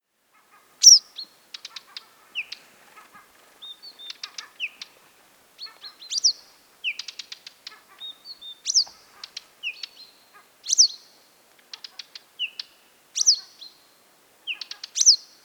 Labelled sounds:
Western Yellow Wagtail (Motacilla flava)
- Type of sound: alarm call
- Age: adult
- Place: Kuvaja, Vaala, Kainuu, Finland
- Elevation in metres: 140
- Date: 2022-07-07 06:21
- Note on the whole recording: Several different calls from an adult bird